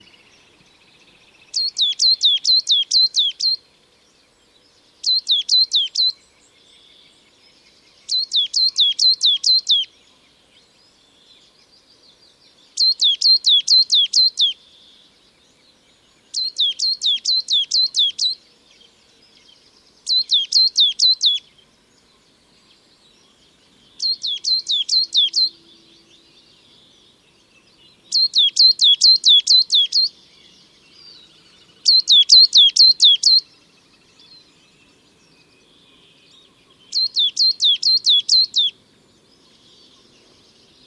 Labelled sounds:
Coal Tit (Periparus ater)
- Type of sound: song
- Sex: male
- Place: Waimes, Liège, Région wallonne, Belgium
- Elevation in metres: 550
- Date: 2015-04-16 08:00
- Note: Telinga PRO 5 PIP